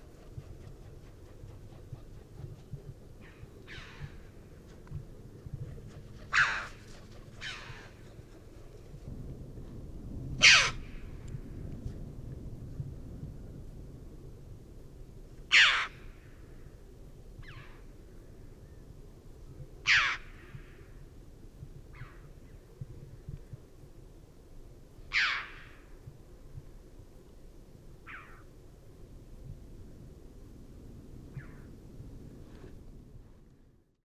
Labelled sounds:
Red-billed Chough (Pyrrhocorax pyrrhocorax)
- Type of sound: flight call, wing-beats
- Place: La Val·lota, Asturies, Spain
- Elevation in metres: 1700
- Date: 2021-02-28 10:30